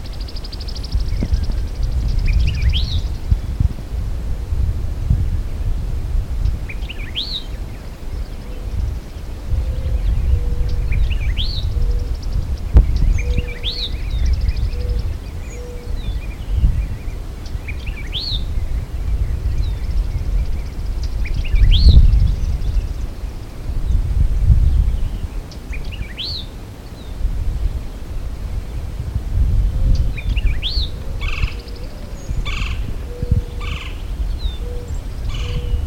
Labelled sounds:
White-eyed Vireo (Vireo griseus)
- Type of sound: song